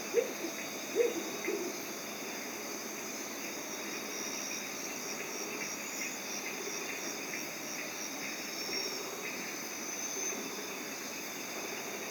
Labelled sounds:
African Wood Owl (Strix woodfordii)